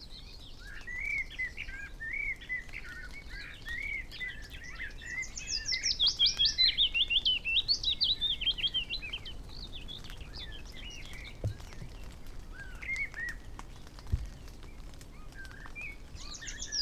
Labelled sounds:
Willow Warbler (Phylloscopus trochilus)
- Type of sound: song